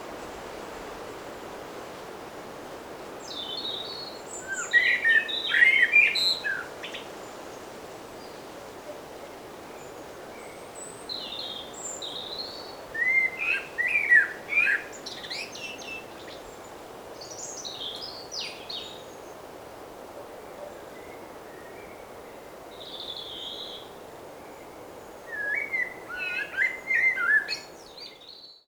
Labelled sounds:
Common Blackbird (Turdus merula)
- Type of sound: song